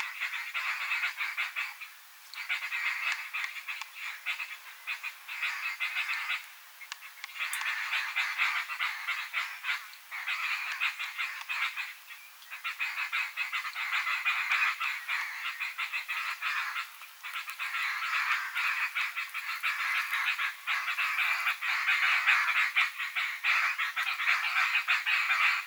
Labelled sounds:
Dusky Babbler (Turdoides tenebrosa)
- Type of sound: call